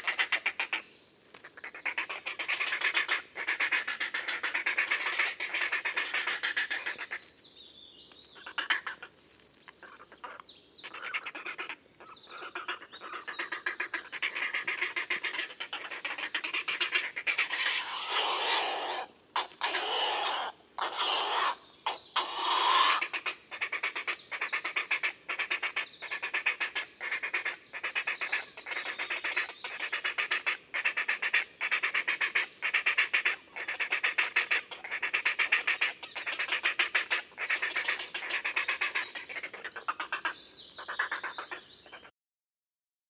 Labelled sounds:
Grey Heron (Ardea cinerea)